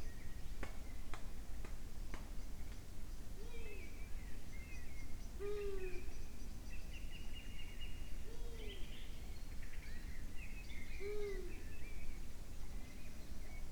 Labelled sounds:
Long-eared Owl (Asio otus)
- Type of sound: song